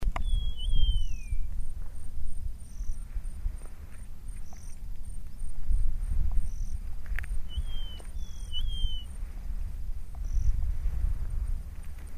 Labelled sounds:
Rosy-patched Bushshrike (Telophorus cruentus)
- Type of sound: duet, song
- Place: Yabello, Ethiopia
- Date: 2009-10-23 8:00